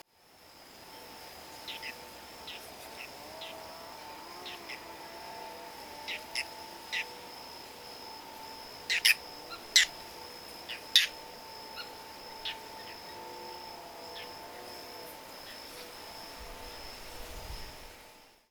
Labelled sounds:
Whiskered Tern (Chlidonias hybrida)
- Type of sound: flight call
- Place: Marjal dels Moros (Sagunt), Valencia, Comunidad Valenciana, Spain
- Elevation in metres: 0
- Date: 2020-06-18 08:23